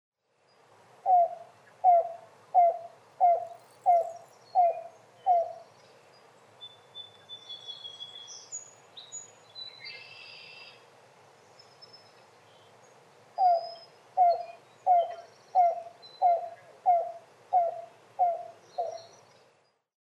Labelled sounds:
Yellow-billed Cuckoo (Coccyzus americanus)
- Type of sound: song
- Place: Lindsay-Parsons Preserve, West Danby, NY, United States
- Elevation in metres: 50
- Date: 2008-06-07